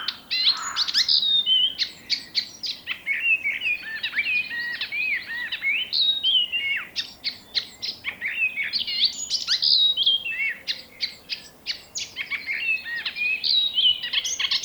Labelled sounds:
Icterine Warbler (Hippolais icterina)
- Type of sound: song